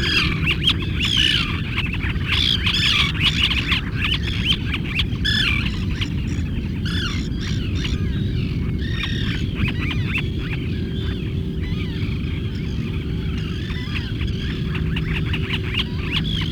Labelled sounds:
Semipalmated Plover (Charadrius semipalmatus)
- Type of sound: call